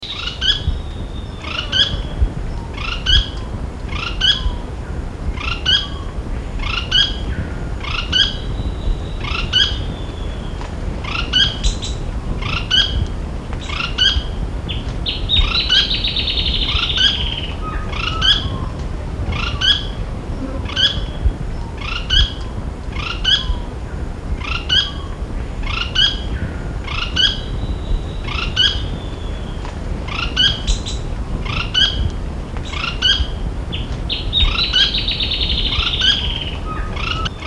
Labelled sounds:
Chestnut-throated Spinetail (Synallaxis cherriei)
- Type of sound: call, song
- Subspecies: cherriei
- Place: Pousada Thaimaçu. Rio São Benedito, Brazil
- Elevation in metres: 170
- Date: 1996-11-10 09:30